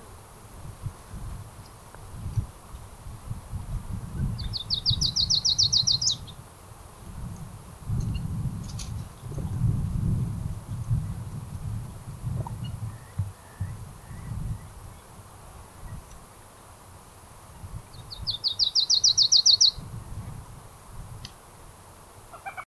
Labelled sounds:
Lucy's Warbler (Leiothlypis luciae)
- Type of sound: song